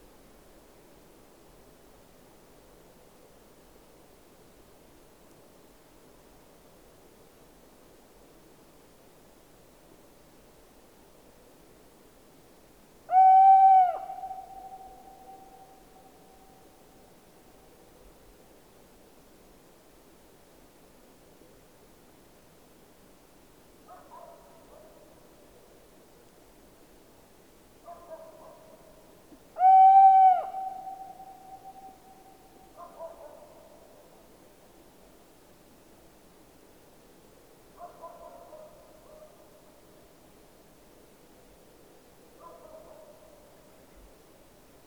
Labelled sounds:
Tawny Owl (Strix aluco)
- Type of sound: call